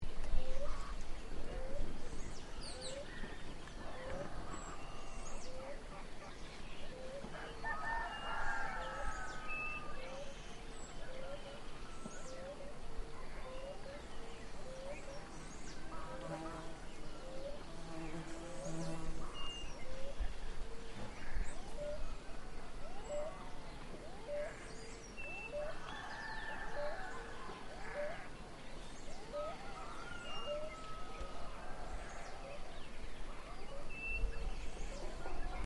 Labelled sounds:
Ecuadorian Ground Dove (Columbina buckleyi)
- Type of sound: song
- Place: Hacienda Limon, Cajamarca Region, Peru
- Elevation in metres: 2000
- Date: 2011-05-13 07:13